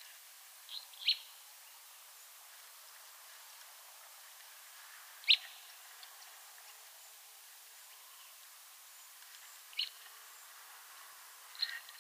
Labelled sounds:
Willow Flycatcher (Empidonax traillii)